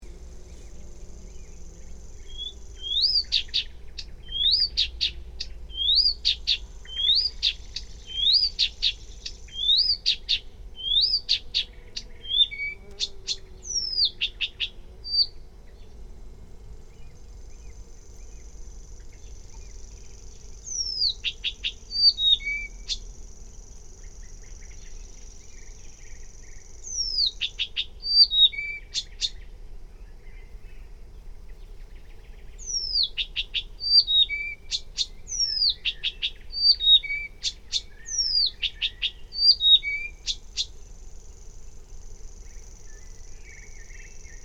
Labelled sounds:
Blyth's Reed Warbler (Acrocephalus dumetorum)
- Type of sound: song
- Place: Österfärnebo, Sweden
- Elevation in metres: 0
- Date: 2021-06-15 23:00
- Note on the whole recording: SNR 55dB(ISO/ITU)